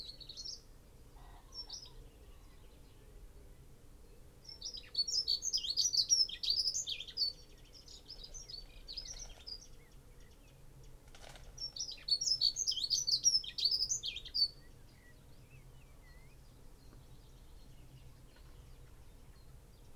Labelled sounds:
Dunnock (Prunella modularis)
- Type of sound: song
- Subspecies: modularis
- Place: Ryedale District, (near West Lutton), North Yorkshire, England, United Kingdom
- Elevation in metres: 100
- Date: 2019-04-14 06:02